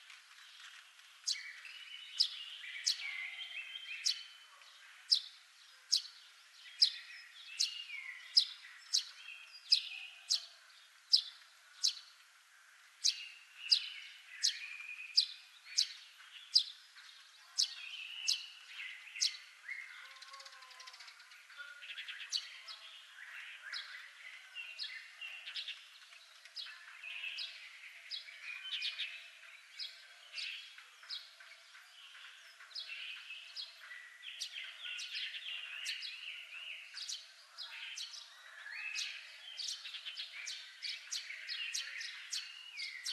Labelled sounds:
Eurasian Tree Sparrow (Passer montanus)